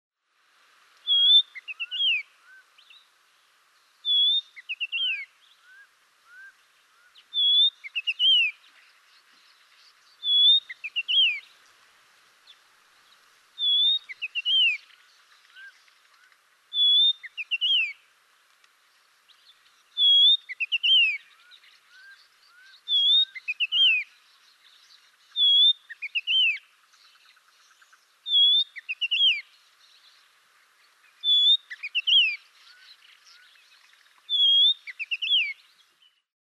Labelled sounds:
White-browed Scrub Robin (Cercotrichas leucophrys)